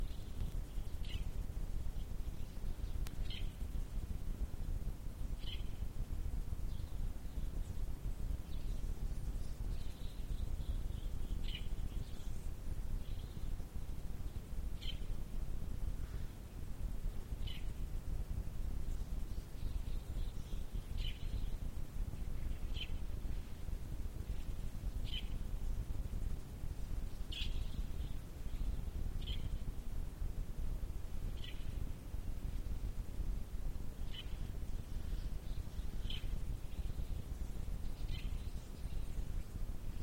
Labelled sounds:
Fork-tailed Drongo (Dicrurus adsimilis)
- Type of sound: call, song
- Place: Kadoma, Kadoma, Mashonaland West, Zimbabwe
- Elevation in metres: 1200
- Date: 2014-04-10 06:30